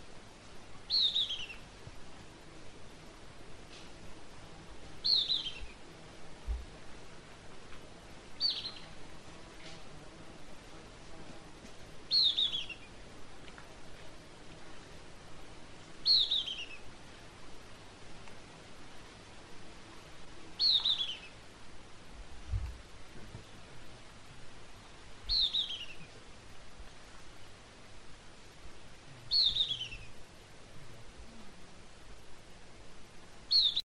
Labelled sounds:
Grey-breasted Flycatcher (Lathrotriccus griseipectus)
- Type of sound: song